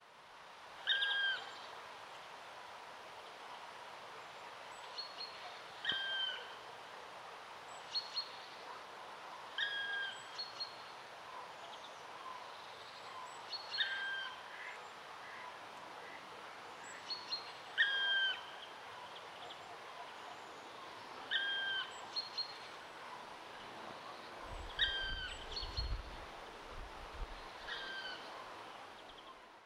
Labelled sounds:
Black Woodpecker (Dryocopus martius)
- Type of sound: call
- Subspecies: martius
- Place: Marais de l'Etournel, Pougny, Ain, France
- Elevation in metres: 340
- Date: 2015-01-03 10:30